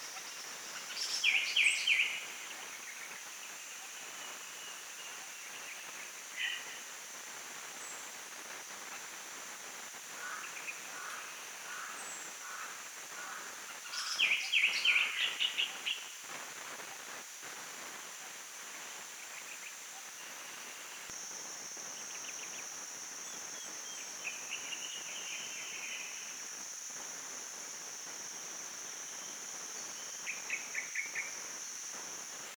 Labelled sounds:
Yellow-vented Bulbul (Pycnonotus goiavier)
- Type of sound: call